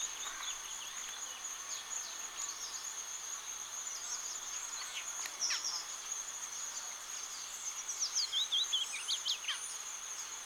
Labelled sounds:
Willow Warbler (Phylloscopus trochilus)
- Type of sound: song